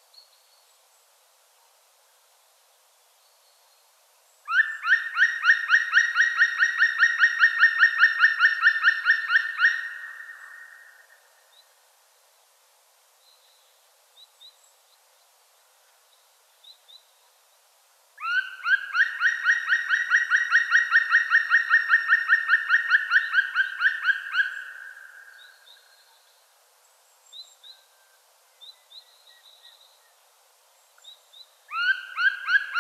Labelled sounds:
Black Woodpecker (Dryocopus martius)
- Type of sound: call